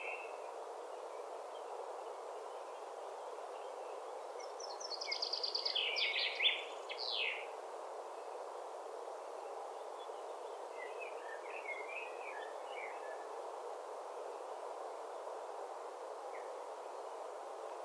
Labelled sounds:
Common Chaffinch (Fringilla coelebs)
- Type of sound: song